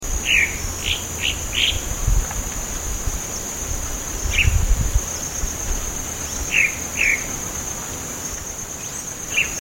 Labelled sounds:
Chalk-browed Mockingbird (Mimus saturninus)
- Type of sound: song
- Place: Viçosa, Minas Gerais, Brazil
- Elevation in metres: 800
- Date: 2011-04-18 09:00